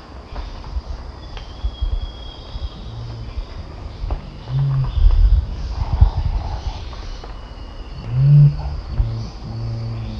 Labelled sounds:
Razor-billed Curassow (Mitu tuberosum)
- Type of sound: song